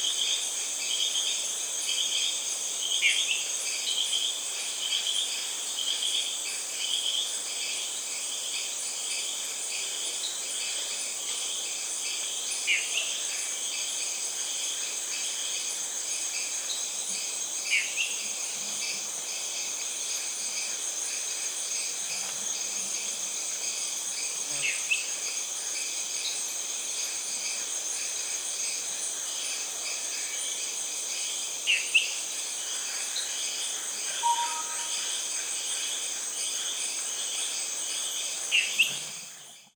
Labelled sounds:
Dwarf Tyrant-Manakin (Tyranneutes stolzmanni)
- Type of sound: song